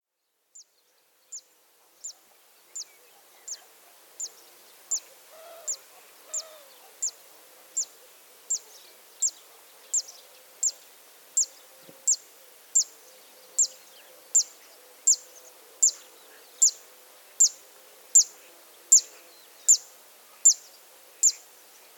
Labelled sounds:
Zitting Cisticola (Cisticola juncidis)
- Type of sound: song
- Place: Capo Murro di Porco, Siracusa, Sicilia, Italy
- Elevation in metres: 20
- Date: 2019-05-19 07:30